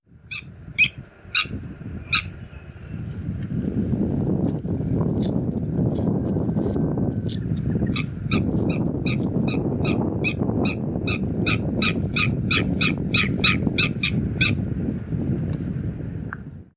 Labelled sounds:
Andean Lapwing (Vanellus resplendens)
- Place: Letras, Herveo, Tolima, Colombia
- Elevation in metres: 3700
- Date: 2020-09-26 16:00